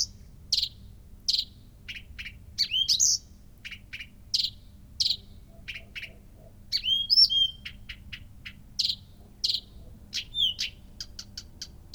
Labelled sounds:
Blyth's Reed Warbler (Acrocephalus dumetorum)